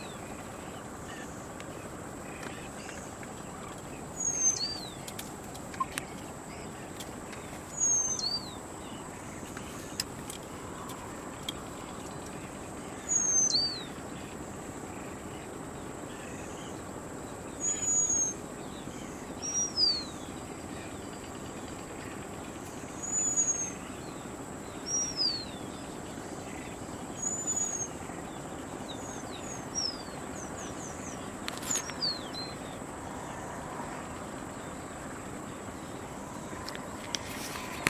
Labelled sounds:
Black-headed Penduline Tit (Remiz macronyx)
- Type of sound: song